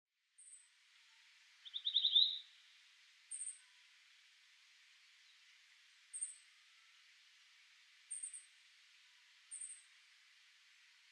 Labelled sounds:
Long-tailed Minivet (Pericrocotus ethologus)
- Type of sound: song
- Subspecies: ethologus
- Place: Wu Wei Temple, Dali, Yunnan, China
- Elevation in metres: 2300
- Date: 2021-07-19 14:30